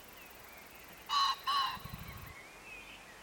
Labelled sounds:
Common Pheasant (Phasianus colchicus)
- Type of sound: song
- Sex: male
- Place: Carolles, Manche, Normandie, France
- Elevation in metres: 60
- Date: 2022-06-15 05:00